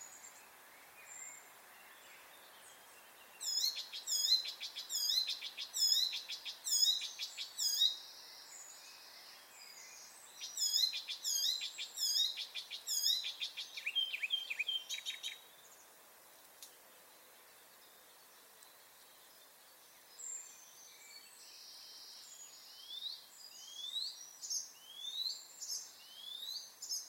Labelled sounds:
Icterine Warbler (Hippolais icterina)
- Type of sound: song